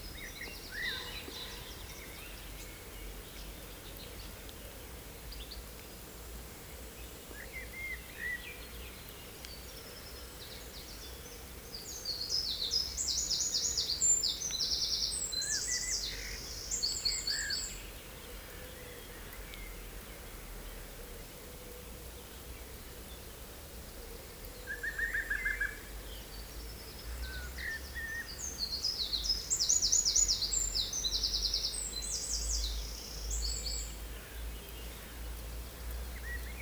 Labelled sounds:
European Green Woodpecker (Picus viridis)